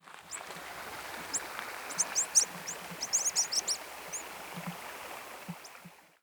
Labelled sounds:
White-winged Diuca Finch (Diuca speculifera)
- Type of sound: call
- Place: Sajama, Departamento Autónomo de Oruro, Bolivia
- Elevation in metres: 4200
- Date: 2015-09-03 15:30